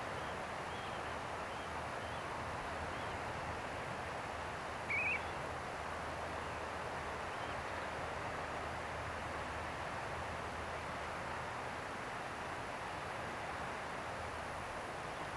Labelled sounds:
Common Ringed Plover (Charadrius hiaticula)